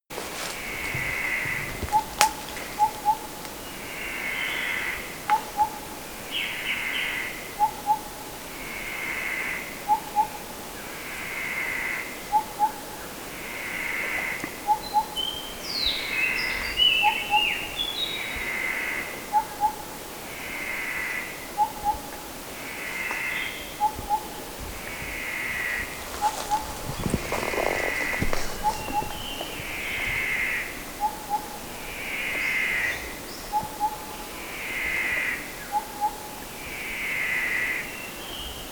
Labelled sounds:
Black-fronted Bushshrike (Chlorophoneus nigrifrons)
- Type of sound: song
- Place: Nyamigado camp (and day trips from here), Mafwemiro forest, Mpwapwa, Dodoma Region, Tanzania
- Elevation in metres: 2030
- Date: 2019-06-14 17:02